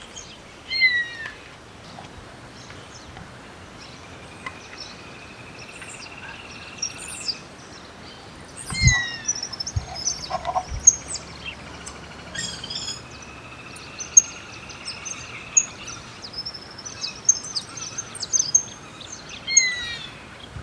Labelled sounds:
Savanna Hawk (Buteogallus meridionalis)
- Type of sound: flight call
- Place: Setor Samambaia, mata seca, perto da UFG-Agronomia, Goiânia-Goiás, Brazil
- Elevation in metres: 750
- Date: 2021-01-27 9:24